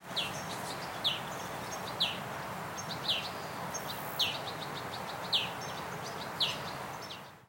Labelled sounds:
European Greenfinch (Chloris chloris)
- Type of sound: begging call
- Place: Gemeinde Schlins (near Schlins), Feldkirch, Vorarlberg, Austria
- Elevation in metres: 480
- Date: 2021-08-23 09:00